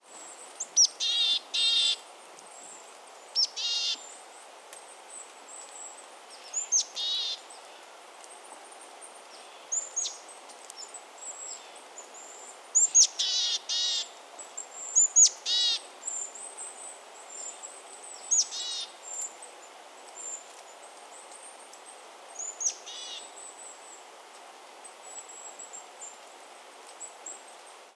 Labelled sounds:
Willow Tit (Poecile montanus)
- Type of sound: call
- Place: Överrödå, Umeå, Västerbottens län, Sweden
- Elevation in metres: 280
- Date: 2017-10-12 09:00